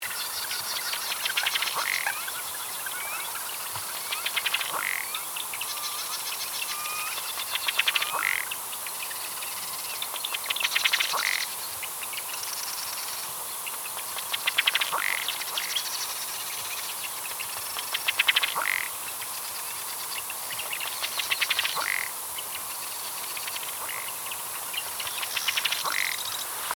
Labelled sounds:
Ruddy Duck (Oxyura jamaicensis)
- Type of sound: display
- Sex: male
- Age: adult
- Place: Catnip Reservoir, Washoe County, Nevada, United States
- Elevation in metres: 1800
- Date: 2020-07-09 05:00
- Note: About 20m away in marshy lake